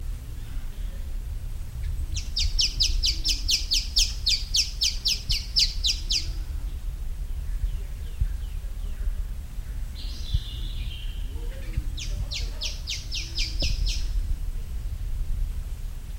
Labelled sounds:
Brown-backed Honeyeater (Ramsayornis modestus)
- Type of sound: song
- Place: Amamapare, Freeport, Papua, Indonesia
- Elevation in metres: 10
- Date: 1997-02-12 08:00